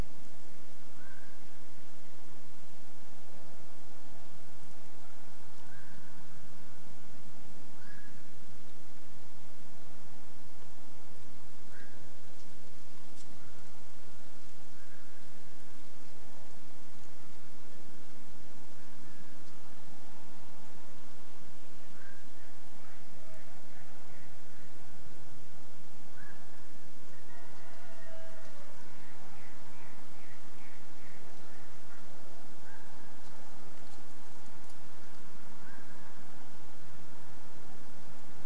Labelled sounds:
Black-crowned Night Heron (Nycticorax nycticorax)
- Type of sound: nocturnal flight call
- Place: Saint-Vincent-sur-Jard, Vendée, Pays de la Loire, France
- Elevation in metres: 10
- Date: 2020-07-13 05:33
- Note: Night Heron ? High Pass filter 220 Hz Pre-Amp 26 dB Gain 16 dB